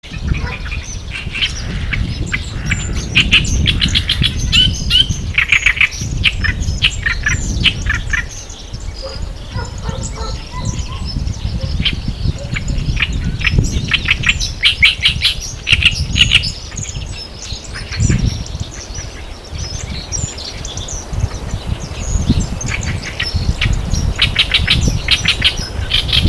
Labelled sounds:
Oriental Reed Warbler (Acrocephalus orientalis)
- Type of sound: song
- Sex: male
- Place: Sibirtsevo, Chernigovskiy rayon, Primorskiy kray, Russian Federation
- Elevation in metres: 70
- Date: 2015-05-22 06:00